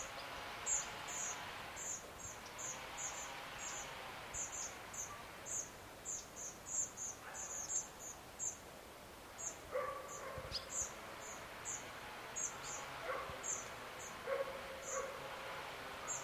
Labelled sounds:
Spotted Flycatcher (Muscicapa striata)
- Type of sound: call